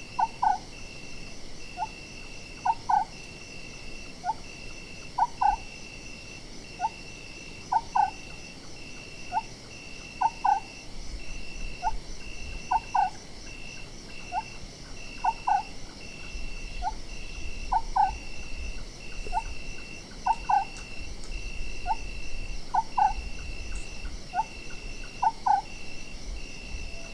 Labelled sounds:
Oriental Scops Owl (Otus sunia)
- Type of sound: call